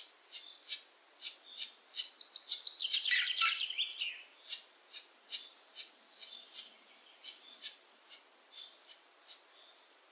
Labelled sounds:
Black Woodpecker (Dryocopus martius)
- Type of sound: begging call